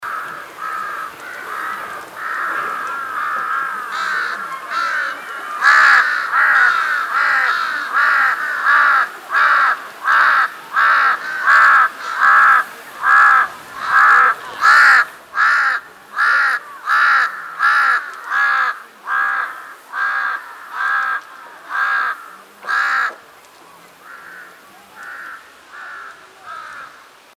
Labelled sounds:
Large-billed Crow (Corvus macrorhynchos)
- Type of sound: call
- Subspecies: tibetosinensis
- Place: Nobding, Bhutan
- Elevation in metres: 2653
- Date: 2012-11-04 16:30
- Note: Possible split as Himalayan Crow